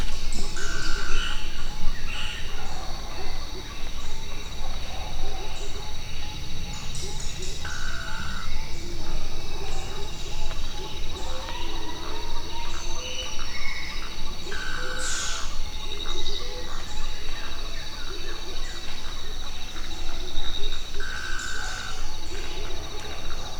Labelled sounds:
Northern Bentbill (Oncostoma cinereigulare)
- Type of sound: song
- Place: Pooks Hill Lodge (near Springfield), Cayo District, Belize
- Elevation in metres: 90
- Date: 2023-04-20 05:42